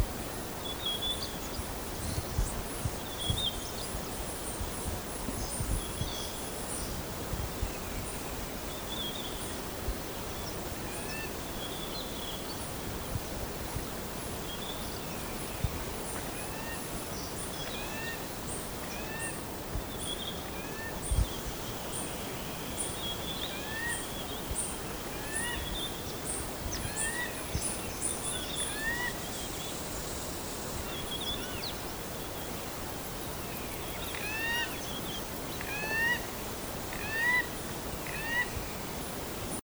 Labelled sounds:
Plate-billed Mountain Toucan (Andigena laminirostris)
- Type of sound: call